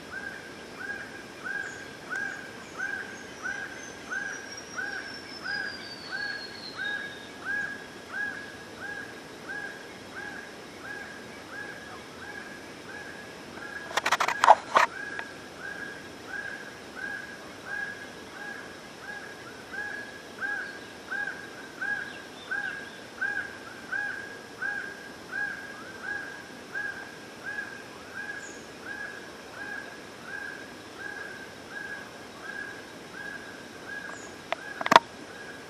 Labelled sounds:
Laughing Falcon (Herpetotheres cachinnans)
- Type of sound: call